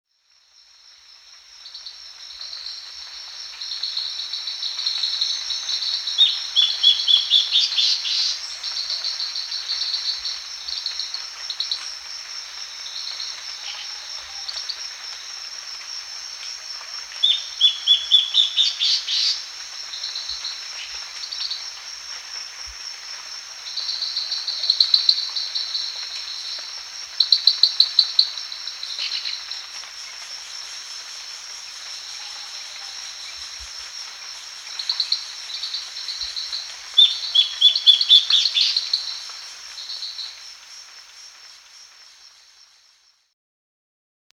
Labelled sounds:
Guianan Warbling Antbird (Hypocnemis cantator)
- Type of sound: song
- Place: 5km west of San Isidro, Bolivar, Venezuela
- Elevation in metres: 170